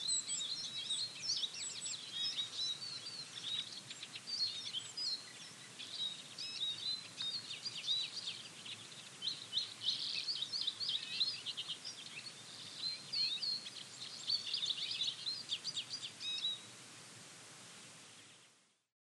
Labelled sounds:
Eurasian Siskin (Spinus spinus)
- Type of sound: song